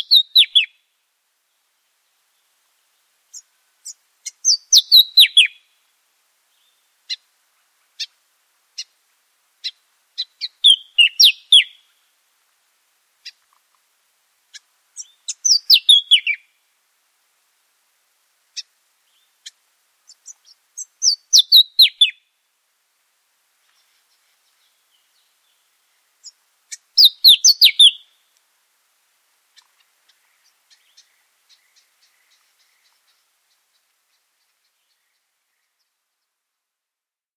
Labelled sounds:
Grey Sunbird (Cyanomitra veroxii)
- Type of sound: song